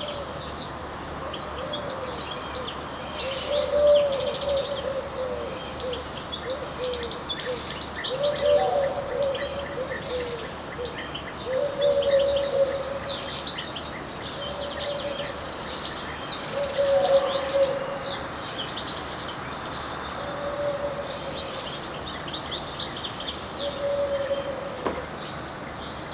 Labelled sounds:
Eurasian Collared Dove (Streptopelia decaocto)
- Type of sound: song